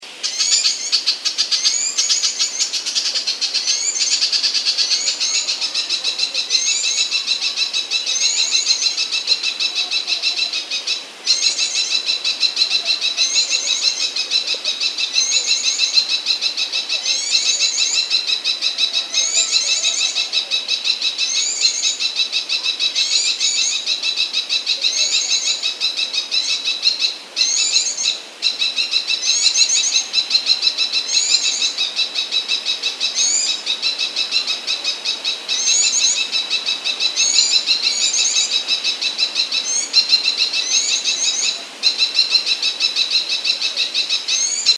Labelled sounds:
Olive Sunbird (Cyanomitra olivacea)
- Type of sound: call
- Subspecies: changamwensis
- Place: Taita Hills, Chawia Forest, Kenya
- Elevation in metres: 1600
- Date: 2009-06-26